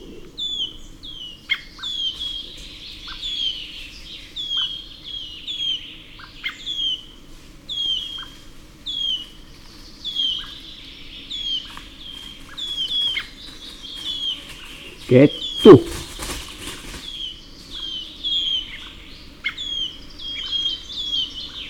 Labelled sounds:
Wood Warbler (Phylloscopus sibilatrix)
- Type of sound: alarm call